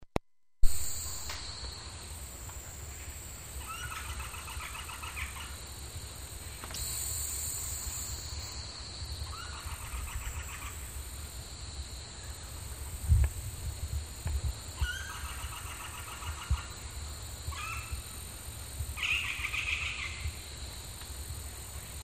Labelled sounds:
Rufous-headed Woodpecker (Celeus spectabilis)
- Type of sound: call
- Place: Sachavacayoc Lodge, Tambopata, Peru
- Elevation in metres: 270
- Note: This will be of interest for those wanting to compare spectabilis with Kaempfer's Woodpecker. Song of a male (female also nearby) near a nest